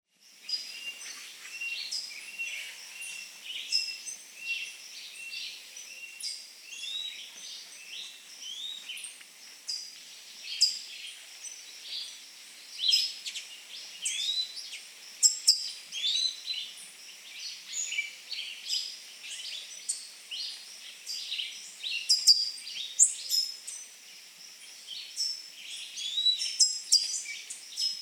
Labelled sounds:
Masked Crimson Tanager (Ramphocelus nigrogularis)
- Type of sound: call
- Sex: female, male
- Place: ARCC, Madre de Dios, Peru
- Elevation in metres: 240
- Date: 2013-02-22 08:34
- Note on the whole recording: At least two males and three females vocalizing